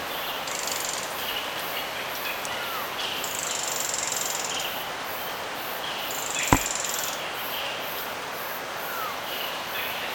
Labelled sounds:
Swynnerton's Robin (Swynnertonia swynnertoni)
- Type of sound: alarm call, call
- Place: Vikongwa camp and general area, Ndundulu, Udzungwa Mts, Tanzania
- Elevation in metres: 1385
- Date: 2018-11-03 15:39